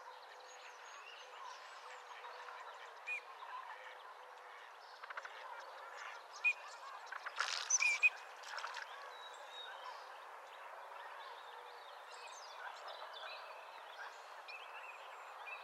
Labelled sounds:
Eurasian Teal (Anas crecca)
- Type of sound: call